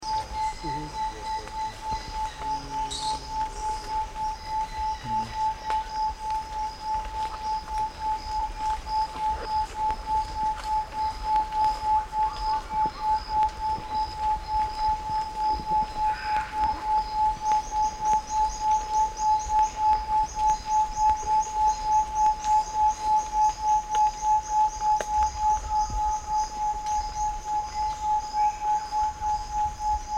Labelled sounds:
Piping Bellbird (Ornorectes cristatus)
- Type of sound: song
- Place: Varirata National Park, Central Province, Papua New Guinea
- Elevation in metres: 750
- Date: 1996-08-19
- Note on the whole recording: Reference: NG6-7: 1:14:20-1:19:11